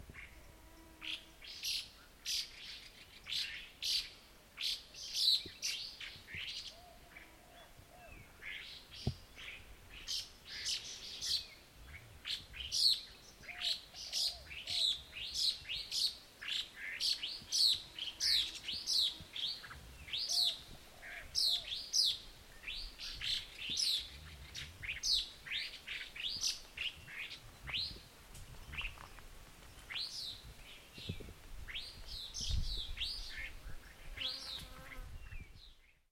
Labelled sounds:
White-browed Laughingthrush (Pterorhinus sannio)
- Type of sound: call
- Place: near Kalaw, Myanmar
- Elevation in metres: 1400
- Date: 2016-04-03 10:00
- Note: Noisy flock in burnt scrub, with (non-vocalising) Spectacled Barwings as well